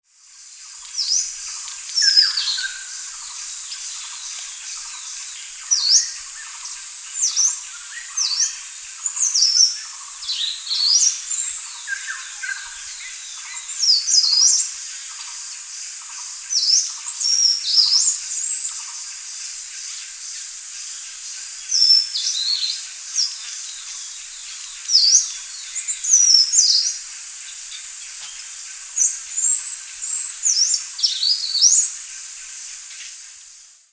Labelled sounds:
Yellow-browed Warbler (Phylloscopus inornatus)
- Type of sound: call
- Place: Nameri National Park, Assam, India
- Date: 2007-03-31